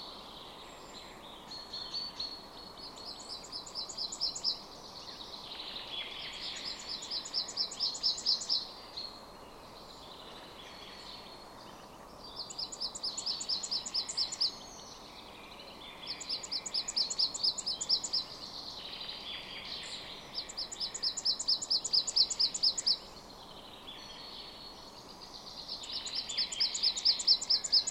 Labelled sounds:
Coal Tit (Periparus ater)
- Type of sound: song